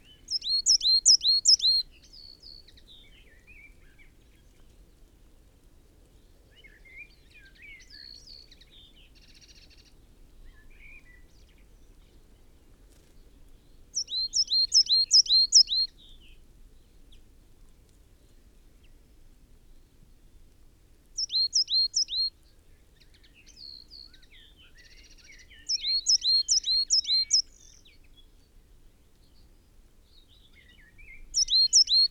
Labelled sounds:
Coal Tit (Periparus ater)